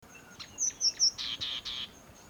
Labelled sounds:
White-bellied Tit (Melaniparus albiventris)
- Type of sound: call
- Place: Gwassi Foothills West, Homa Bay County, Kenya
- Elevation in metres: 1400
- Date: 2020-03-05 09:00